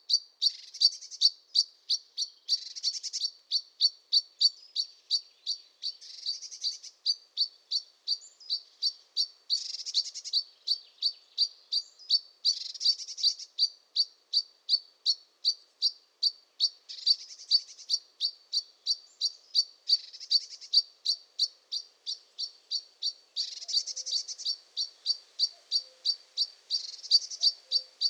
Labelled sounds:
European Pied Flycatcher (Ficedula hypoleuca)